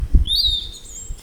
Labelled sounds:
Piratic Flycatcher (Legatus leucophaius)
- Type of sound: song
- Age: adult
- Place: Angra dos Reis - RJ, Brazil
- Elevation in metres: 240
- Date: 2021-09-26 9:45